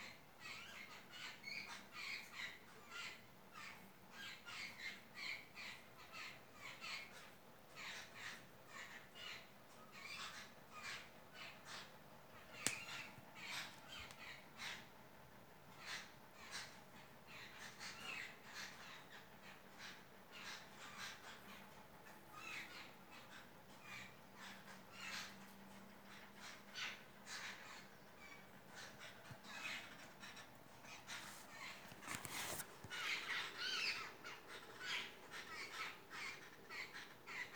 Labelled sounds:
Jungle Babbler (Argya striata)
- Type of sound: begging call